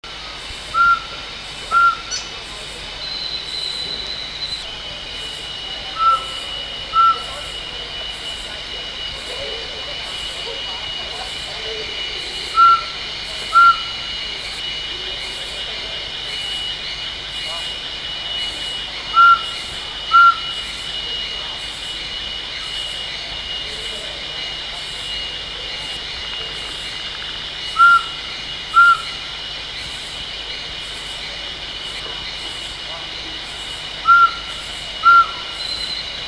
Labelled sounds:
Mountain Scops Owl (Otus spilocephalus)
- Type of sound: song
- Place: Mount Kinabalu, Mempening Trail, Sabah, Borneo, Malaysia
- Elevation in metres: 1600
- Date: 1982-11-05 18:00